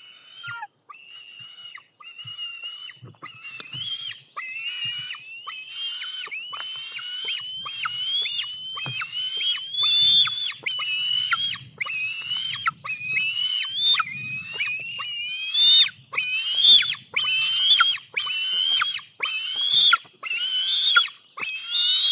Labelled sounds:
White-tailed Eagle (Haliaeetus albicilla)
- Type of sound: begging call